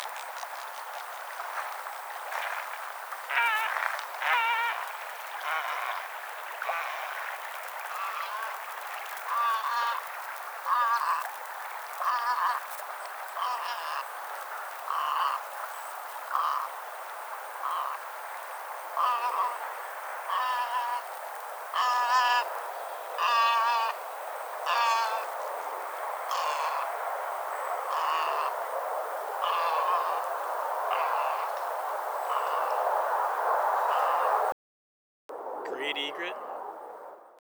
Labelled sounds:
Great Egret (Ardea alba)
- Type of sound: call
- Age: adult
- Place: Smith Bybee Wetlands, North Portland, Multnomah County, Oregon, United States
- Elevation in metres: 0
- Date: 2021-09-06 11:17